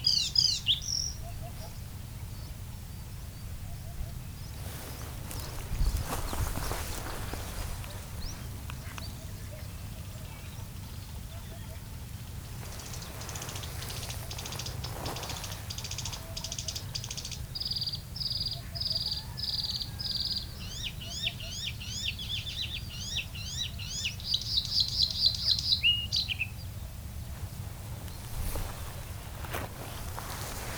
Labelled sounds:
Bluethroat (Luscinia svecica)
- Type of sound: song